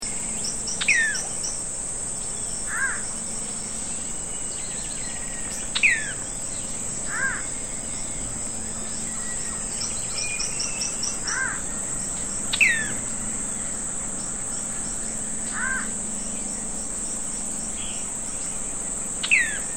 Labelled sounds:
Large Elaenia (Elaenia spectabilis)
- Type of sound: call
- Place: Hamburgo, Riberalta, Beni, Bolivia
- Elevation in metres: 135
- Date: 1994-04-04 10:00
- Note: In marshy and shrubby habitat